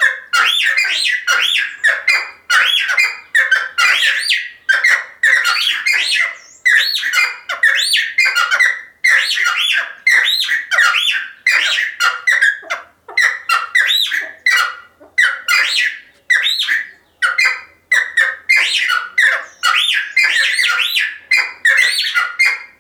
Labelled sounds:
Cheer Pheasant (Catreus wallichii)
- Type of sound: call